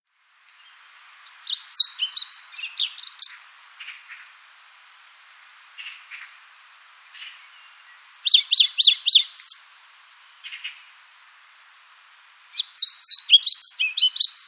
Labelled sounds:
European Pied Flycatcher (Ficedula hypoleuca)
- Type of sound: song
- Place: Holjamäki, Tuusula, Uusimaa, Finland
- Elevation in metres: 70
- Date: 2019-06-11 16:50
- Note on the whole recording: Territorial male singing by the nest box in the garden